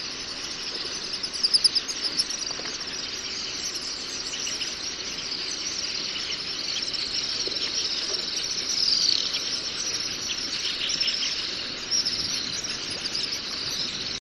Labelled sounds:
Little Swift (Apus affinis)